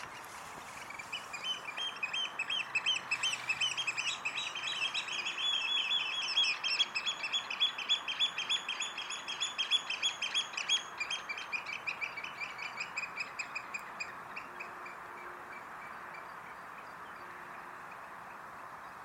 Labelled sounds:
Eurasian Oystercatcher (Haematopus ostralegus)
- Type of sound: call, flock
- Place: Genneper Parken, Eindhoven, Noord-Brabant, Netherlands
- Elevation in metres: 20
- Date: 2020-03-14 12:18